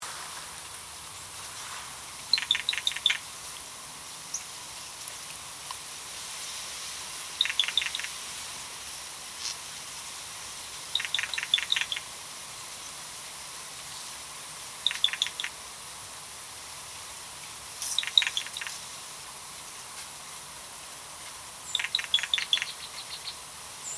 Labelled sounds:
Blue Jay (Cyanocitta cristata)
- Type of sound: call
- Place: 10043 Sayersbrook Road, Washington County, Missouri, United States
- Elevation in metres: 280
- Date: 2021-01-23 12:00
- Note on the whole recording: About 5m away in shrubs in rural lawn